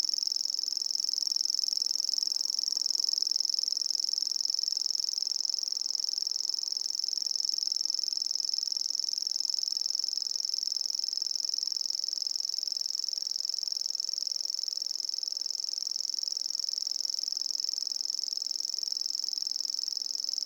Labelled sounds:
Common Grasshopper Warbler (Locustella naevia)
- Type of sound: song